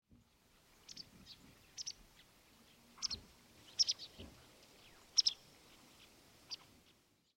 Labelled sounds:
White Wagtail (Motacilla alba)
- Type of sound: call
- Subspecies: baicalensis
- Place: Khurkh Bird Ringing Station, Binder, Khentii, Mongolia
- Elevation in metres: 1100
- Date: 2022-08-25 08:30